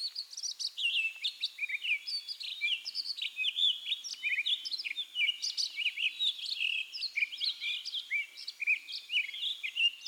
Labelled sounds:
Townsend's Solitaire (Myadestes townsendi)
- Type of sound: song